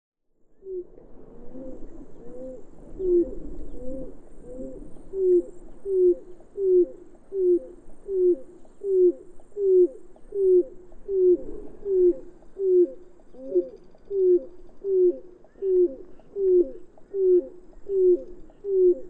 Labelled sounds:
Grey Crowned Crane (Balearica regulorum)
- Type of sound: call
- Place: Bukoto marsh, Uganda
- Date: 2022-07-02 11:00
- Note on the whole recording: Display call